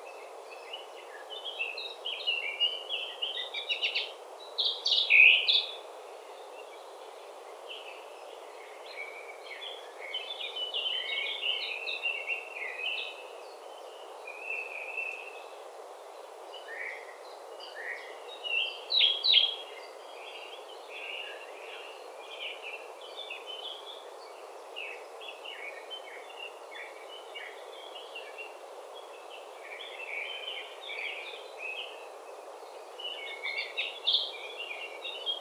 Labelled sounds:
Song Thrush (Turdus philomelos)
- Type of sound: song